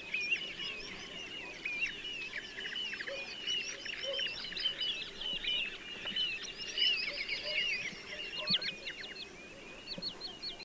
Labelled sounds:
Common Sandpiper (Actitis hypoleucos)